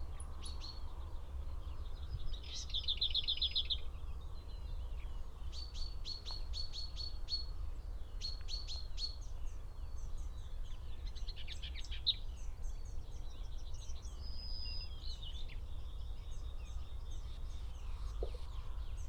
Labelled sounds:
Lesser Whitethroat (Curruca curruca)
- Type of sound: song
- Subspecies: curruca
- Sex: male
- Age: adult
- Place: Ryedale District (near West Lutton), North Yorkshire, England, United Kingdom
- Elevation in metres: 80
- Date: 2022-04-30 07:59